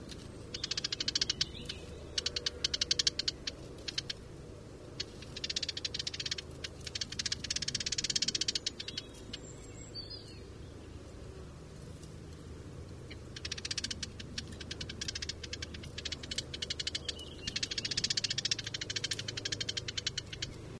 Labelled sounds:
Subalpine Warbler (Sylvia cantillans)